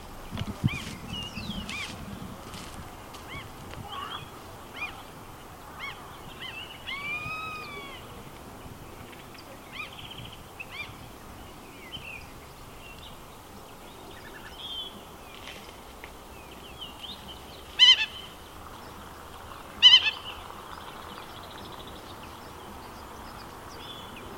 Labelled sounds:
Long-crested Eagle (Lophaetus occipitalis)
- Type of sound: flight call
- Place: Grahamstown, Western District, Eastern Cape, South Africa
- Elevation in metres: 320
- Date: 2015-07-19 15:30
- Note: Two Long-crested Eagles seen flying overhead and calling in flight